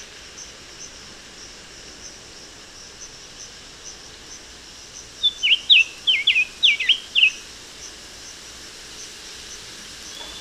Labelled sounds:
Rose-throated Tanager (Piranga roseogularis)
- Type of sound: song